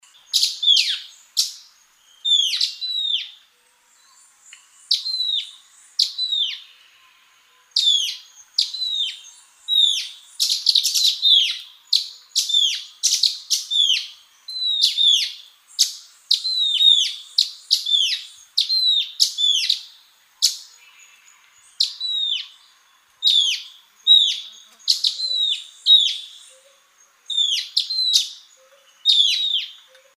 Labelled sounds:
Spot-winged Antbird (Myrmelastes leucostigma)
- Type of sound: call
- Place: Morro de Calzada, Peru
- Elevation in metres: 1000
- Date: 2011-01-04